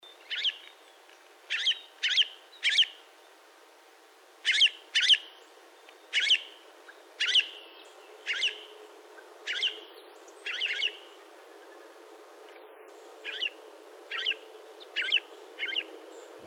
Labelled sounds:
Yellow-rumped Marshbird (Pseudoleistes guirahuro)
- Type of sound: flight call
- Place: Córrego Cachoeira, Tapira, Minas Gerais, Brazil
- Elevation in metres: 1300
- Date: 2017-06-07 06:30
- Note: Group of 8 birds